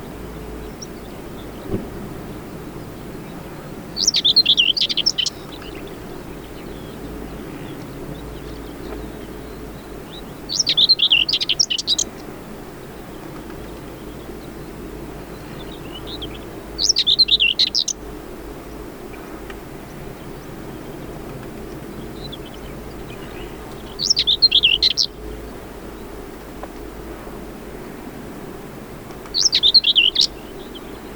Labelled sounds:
Common Whitethroat (Curruca communis)